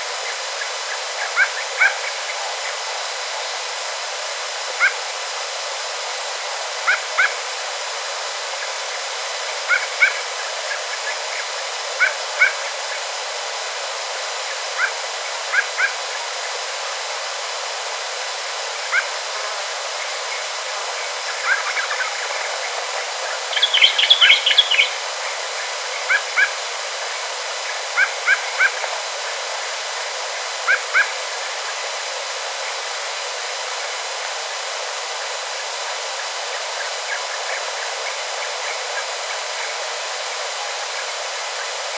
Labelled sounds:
Grey-backed Camaroptera (Camaroptera brevicaudata)
- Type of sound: call